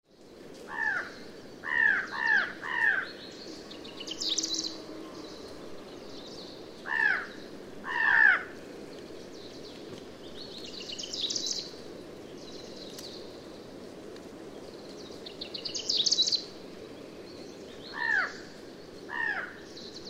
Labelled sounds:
Fan-tailed Raven (Corvus rhipidurus)
- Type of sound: call
- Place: Wadi Darbat, Dhofar, Oman
- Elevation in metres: 280
- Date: 2014-01-04 10:14
- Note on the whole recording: Two birds flying along a cliff over riverine forest. Recording Equipment: Telinga Pro 7 Stereo Dat Mic, Sounddevices 702